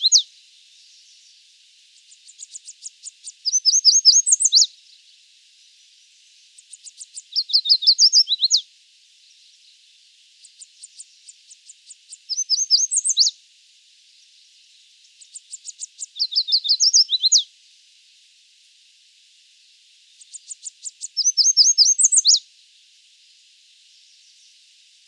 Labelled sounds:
American Yellow Warbler (Setophaga aestiva)